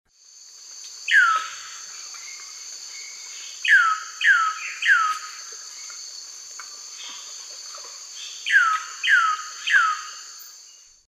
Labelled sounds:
Solitary Cacique (Cacicus solitarius)
- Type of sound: song
- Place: Sucumbíos: 'Sacha Lodge', n bank Río Napo, Ecuador
- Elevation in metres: 220